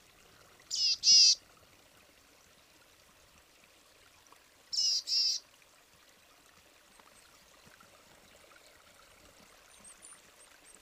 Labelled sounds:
Boreal Chickadee (Poecile hudsonicus)
- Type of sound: call